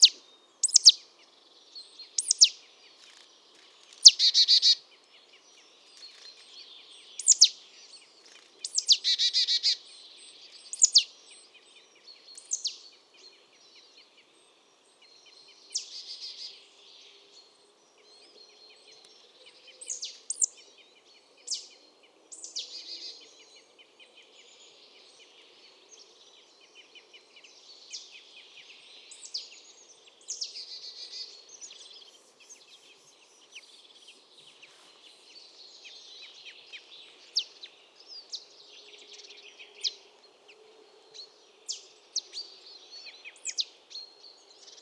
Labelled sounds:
Marsh Tit (Poecile palustris)